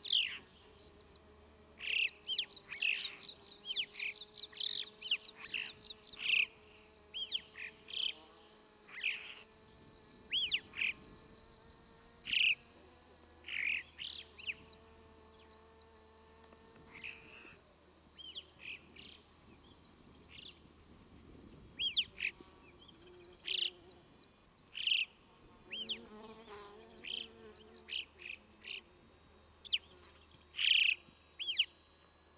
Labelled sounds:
Alpine Chough (Pyrrhocorax graculus)